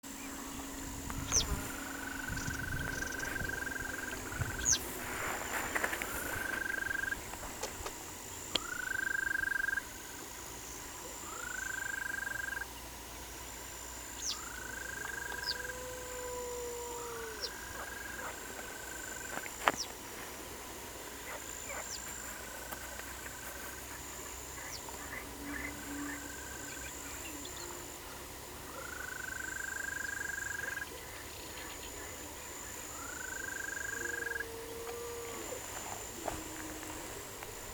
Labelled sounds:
Swat Green Toad (Bufotes pseudoraddei)
- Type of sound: advertisement call
- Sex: male
- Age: adult
- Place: Alat District, Bukhara Province, Uzbekistan
- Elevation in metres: 190
- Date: 2014-05-09 18:00